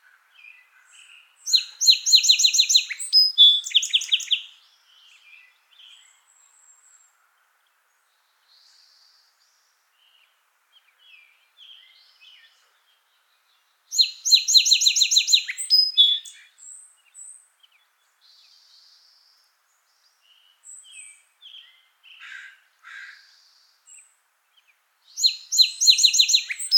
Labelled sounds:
Song Sparrow (Melospiza melodia)
- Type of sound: song